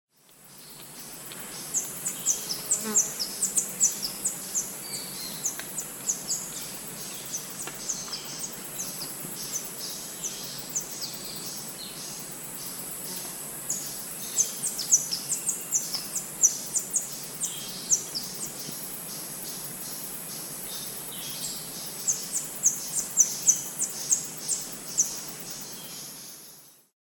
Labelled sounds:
Scarlet-browed Tanager (Heterospingus xanthopygius)
- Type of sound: song
- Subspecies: berliozi
- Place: Esmeraldas: Playa de Oro, village and vicinity, Río Santiago, Ecuador
- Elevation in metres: 260
- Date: 1997-09-14